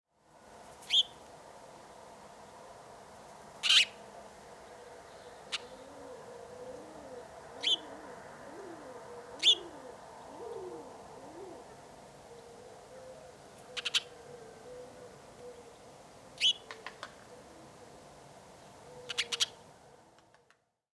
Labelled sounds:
House Sparrow (Passer domesticus)
- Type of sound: call
- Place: Cordes-sur-Ciel, Tarn, Occitanie, France
- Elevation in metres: 280
- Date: 2022-08-28 08:10
- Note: High-pass filtered. dc-r302 + clippy em272 + 30cm parabola